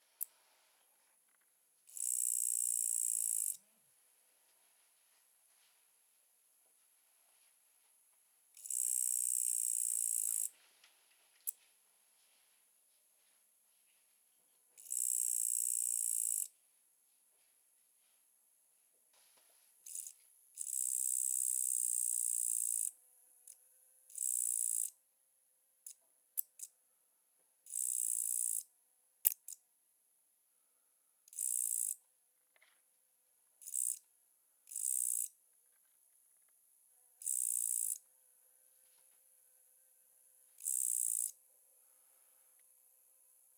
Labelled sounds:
Heath Bushcricket (Gampsocleis glabra)
- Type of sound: calling song